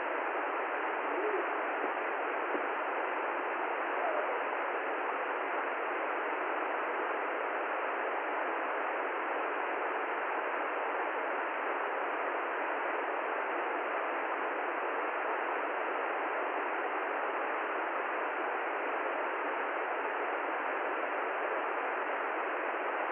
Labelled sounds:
African Wood Owl (Strix woodfordii)
- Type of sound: call